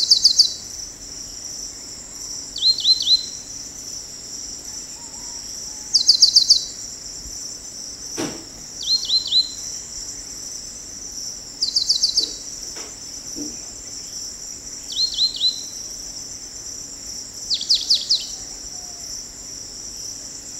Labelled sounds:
African Pied Wagtail (Motacilla aguimp)
- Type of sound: song